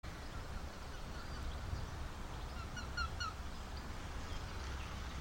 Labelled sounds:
Eurasian Wryneck (Jynx torquilla)
- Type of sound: call
- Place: Benevento (near San Francesco), Provincia di Benevento, Campania, Italy
- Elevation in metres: 120
- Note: Floodplain forest (narrow band) with willow and poplar trees